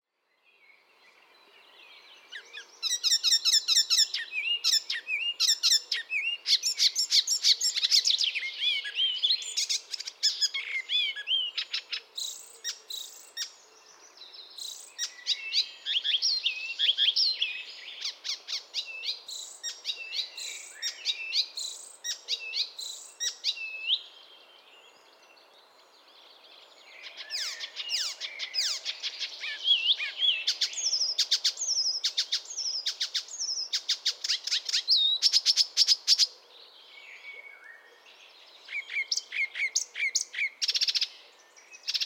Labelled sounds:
Icterine Warbler (Hippolais icterina)
- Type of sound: imitation, song
- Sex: male
- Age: adult
- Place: Sandemar, Sweden
- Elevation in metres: 10
- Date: 2022-05-29 09:30
- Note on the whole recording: Male singing on breeding territory